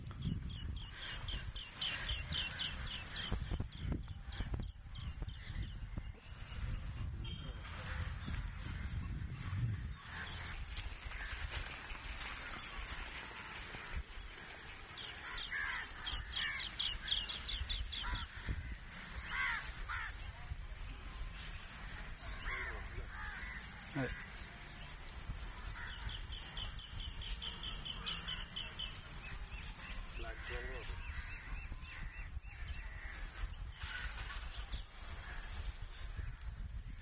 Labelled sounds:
Asian Green Bee-eater (Merops orientalis)
- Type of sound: call
- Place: Ernakulam, Ernakulam, Kerala, India
- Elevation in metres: 10
- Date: 2015-08-28 08:30
- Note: several birds sitting on electric wire